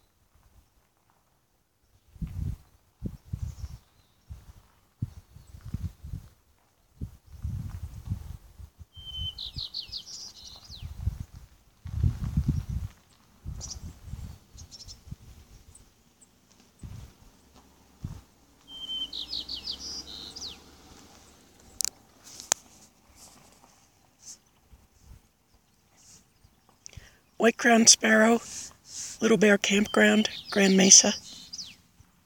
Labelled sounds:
White-crowned Sparrow (Zonotrichia leucophrys)
- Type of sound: song